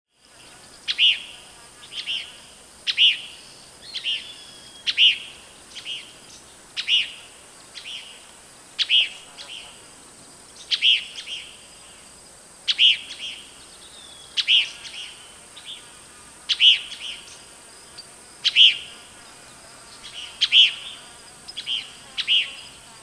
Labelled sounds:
Cassin's Kingbird (Tyrannus vociferans)
- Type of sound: call
- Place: Box Canyon, Pima County, Arizona, United States
- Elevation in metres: 1500
- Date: 2019-07-23 17:59